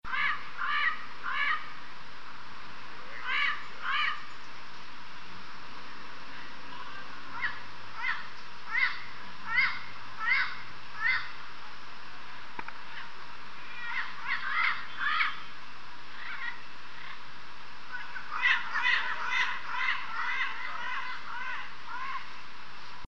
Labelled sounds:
Yellow-naped Amazon (Amazona auropalliata)
- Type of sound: song
- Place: UES Campus central, San Salvador, San Salvador, El Salvador
- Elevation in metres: 700
- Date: 2013-08-28 17:30